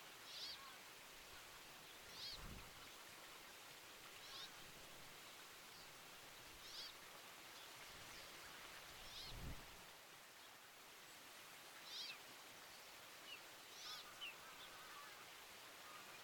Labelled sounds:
Brambling (Fringilla montifringilla)
- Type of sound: call